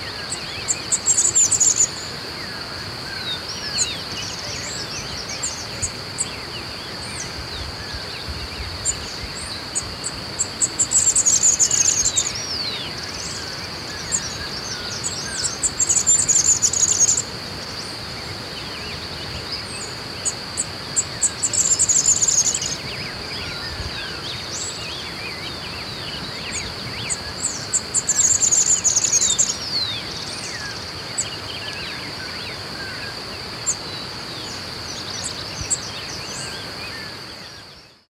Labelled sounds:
Masked Flowerpiercer (Diglossa cyanea)
- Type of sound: song